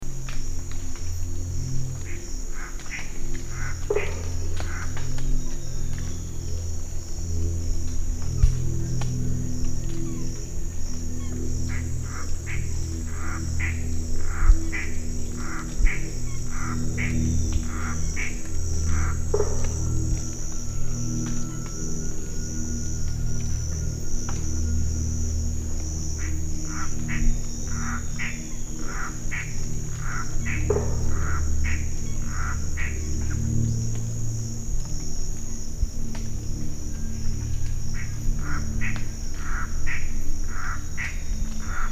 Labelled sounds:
Grey Antbird (Cercomacra cinerascens)
- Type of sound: song
- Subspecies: iterata
- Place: Fazenda Marandu, Juína, Mato Grosso, Brazil
- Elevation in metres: 320
- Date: 2012-01-17 10:29